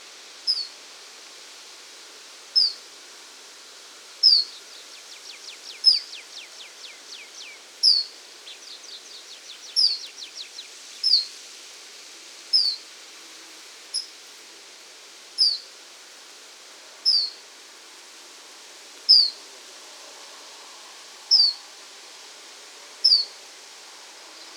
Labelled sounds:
Pine Bunting (Emberiza leucocephalos)